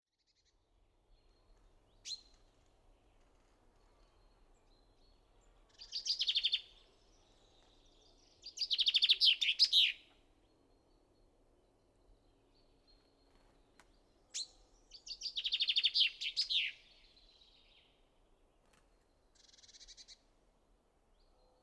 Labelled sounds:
Common Chaffinch (Fringilla coelebs)
- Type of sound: song
- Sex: male
- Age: adult
- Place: La Moraña (near Moraleja de Matacabras), Ávila, Castilla y León, Spain
- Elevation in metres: 800
- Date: 2021-02-28 12:30
- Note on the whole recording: Bird perched on a pinus tree. Habitat: mixed island forest Pinus pinea and Quercus ilex